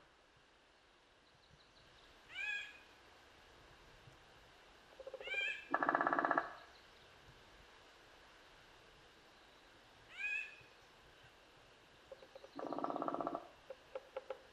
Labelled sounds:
Acorn Woodpecker (Melanerpes formicivorus)